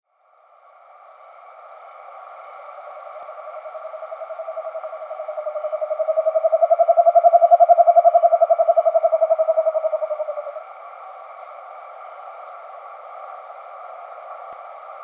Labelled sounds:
Yungas Screech Owl (Megascops hoyi)
- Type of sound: song
- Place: Acambuco, Tartagal, Salta, Argentina
- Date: 2005-03-24